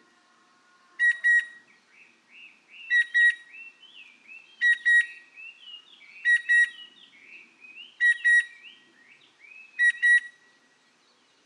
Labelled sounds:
Chestnut-winged Cuckoo (Clamator coromandus)